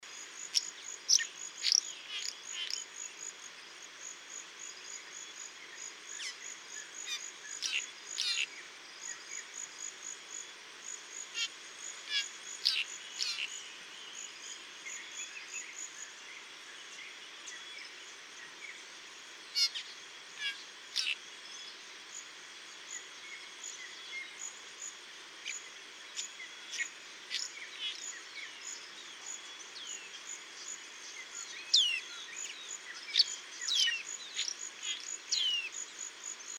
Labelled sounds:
Lesser Striped Swallow (Cecropis abyssinica)
- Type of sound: song
- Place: Chishimba Falls, Northern Province, Zambia
- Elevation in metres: 1300
- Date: 2021-12-19